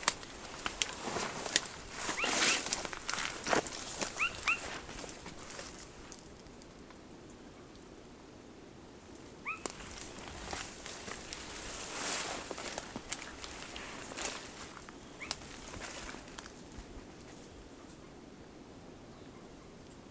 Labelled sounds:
Blackish Tapaculo (Scytalopus latrans)
- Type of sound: song